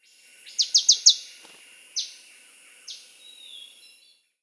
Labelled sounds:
Purple-naped Sunbird (Kurochkinegramma hypogrammicum)
- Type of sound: call
- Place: Trail to Krung Ching Waterfall, Khao Luang National Park, Thailand
- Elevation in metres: 300
- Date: 2016-04-20 09:00